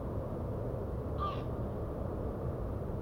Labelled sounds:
Eurasian Bittern (Botaurus stellaris)
- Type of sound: nocturnal flight call
- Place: Bodegraven, Bodegraven-Reeuwijk, Zuid-Holland, Netherlands
- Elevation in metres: 0
- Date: 2022-03-22 3:11